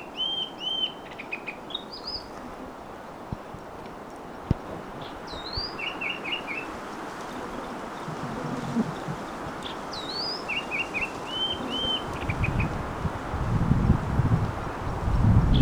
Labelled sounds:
Chestnut-vented Warbler (Curruca subcoerulea)
- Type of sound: call